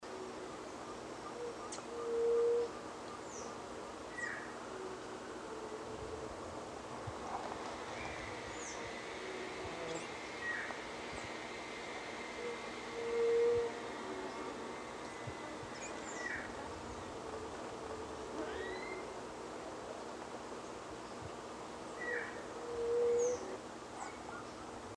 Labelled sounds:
White-tipped Dove (Leptotila verreauxi)
- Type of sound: song
- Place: Parque Estadual dos Pireneus, Pirenópolis, Goiás, Brazil
- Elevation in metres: 1300
- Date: 2006-08-26 18:01
- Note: DCB 546-3b